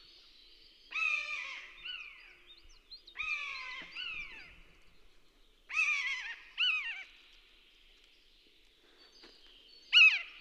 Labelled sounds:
Common Buzzard (Buteo buteo)
- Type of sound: call